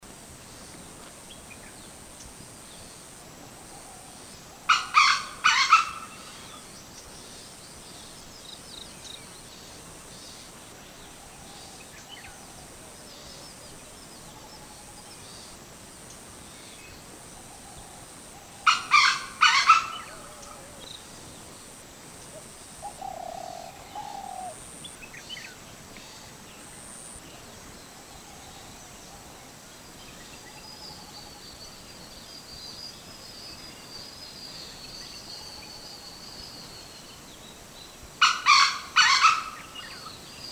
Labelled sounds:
Grey Junglefowl (Gallus sonneratii)
- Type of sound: song
- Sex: male
- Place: Mudumalai Wildlife Sanctuary & National Park, Tamil Nadu, India
- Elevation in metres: 1100
- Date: 1998-12-04 17:30
- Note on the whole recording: One in dense bamboo stands, close to fence of Jungle Hut